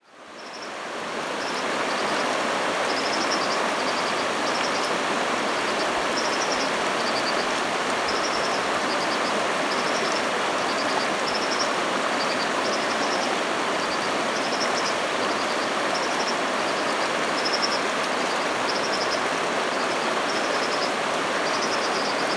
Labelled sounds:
American Dipper (Cinclus mexicanus)
- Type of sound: begging call
- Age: juvenile
- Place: Peaceful Valley - Camp Dick, Colorado, United States
- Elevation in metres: 2800
- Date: 2020-08-24 12:34
- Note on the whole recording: Begging juvenile next to a silent adult on a rock in a moving stream